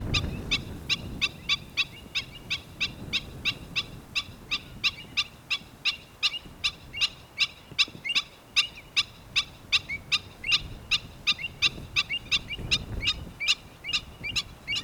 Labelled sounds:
Black-winged Stilt (Himantopus himantopus)
- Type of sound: alarm call, call, flight call
- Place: Cabanas de Tavira (near Cabanas), Tavira, Faro, Portugal
- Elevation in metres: 0
- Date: 2019-07-17 11:18